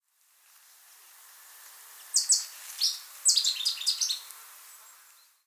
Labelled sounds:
Cetti's Warbler (Cettia cetti)
- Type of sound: song
- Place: Estuário do Âncora, Caminha, Viana do Castelo, Portugal
- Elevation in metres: 0
- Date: 2022-01-16 10:59